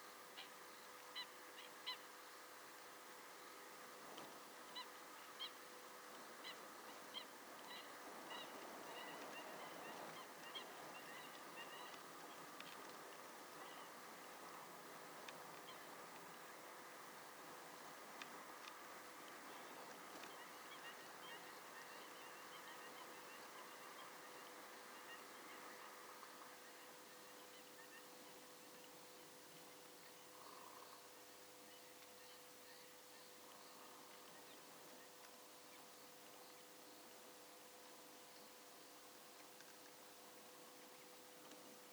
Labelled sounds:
Black-winged Stilt (Himantopus himantopus)
- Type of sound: nocturnal flight call